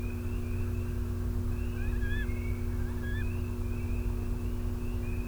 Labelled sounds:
Wood Duck (Aix sponsa)
- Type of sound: nocturnal flight call
- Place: Township Of Cavan Monaghan (near Millbrook), Peterborough County, Ontario, Canada
- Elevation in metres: 260
- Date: 2022-04-20 02:00
- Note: Nocturnal Flight Call